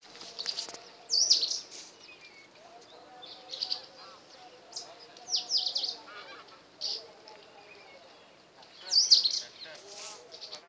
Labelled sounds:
Indian Robin (Copsychus fulicatus)
- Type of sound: call, song
- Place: Shreenagar Rural, Bharatpur, Rajasthan, India
- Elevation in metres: 170
- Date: 2016-02-12 10:30